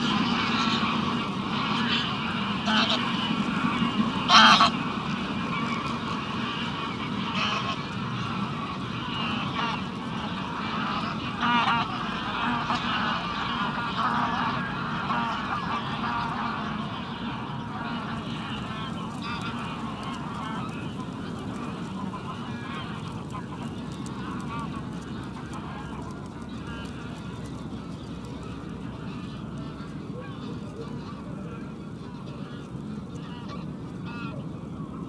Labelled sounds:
Greylag Goose (Anser anser)